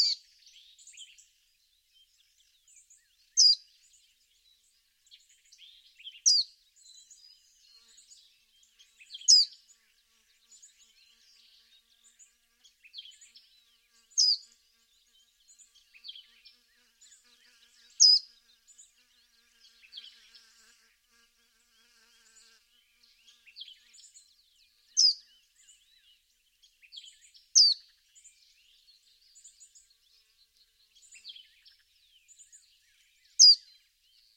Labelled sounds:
Verdin (Auriparus flaviceps)
- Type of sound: call